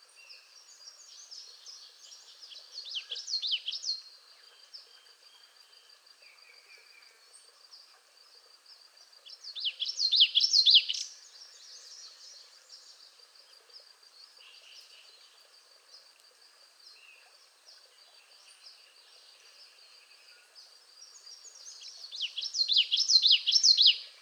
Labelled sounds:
Common Yellowthroat (Geothlypis trichas)
- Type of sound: song